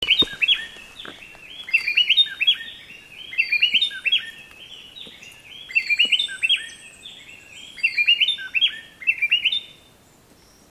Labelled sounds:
Grey-breasted Wood Wren (Henicorhina leucophrys)
- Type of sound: song
- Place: R. N. La Planada, Narino, Colombia
- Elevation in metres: 1700
- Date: 2016-08-20 17:30